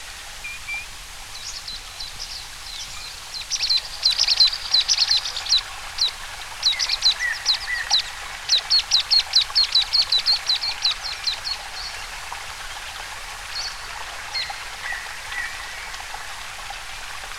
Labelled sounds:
Brown-backed Chat-Tyrant (Ochthoeca fumicolor)
- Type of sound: call
- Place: Papallacta pass, Pichincha, Ecuador
- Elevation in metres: 3000
- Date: 2006-02-12 09:00
- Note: ID certainty 100%. (Archiv. tape 191 side A track 10 seq. A)